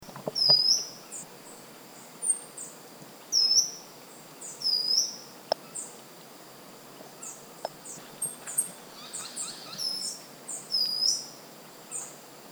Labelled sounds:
Ochre-lored Flatbill (Tolmomyias flaviventris)
- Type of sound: song
- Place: Porto Seguro, Bahia, Brazil
- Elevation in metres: 80
- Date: 2013-05-12 06:30